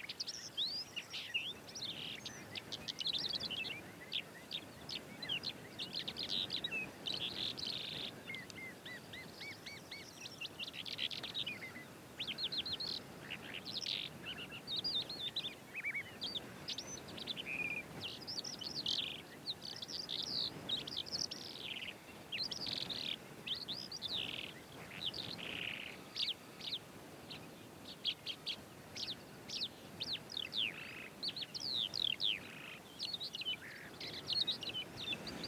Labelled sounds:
Calandra Lark (Melanocorypha calandra)